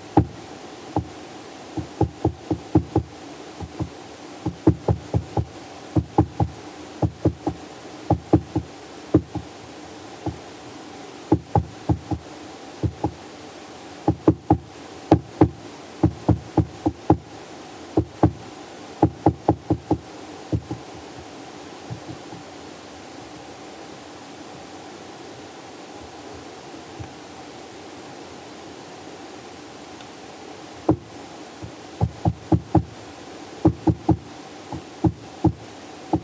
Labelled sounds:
Black Woodpecker (Dryocopus martius)
- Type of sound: drumming